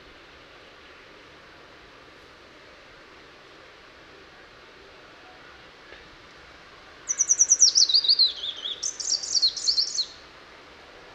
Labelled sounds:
Greenish Warbler (Phylloscopus trochiloides)